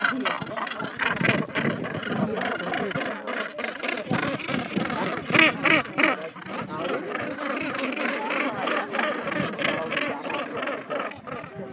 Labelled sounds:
Northern Gannet (Morus bassanus)
- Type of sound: call
- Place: Lummenfelsen, Heligoland, Schleswig-Holstein, Germany
- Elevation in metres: 53
- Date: 2015-08-12 14:10
- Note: The recording was made using the ChirpOMatic iPhone app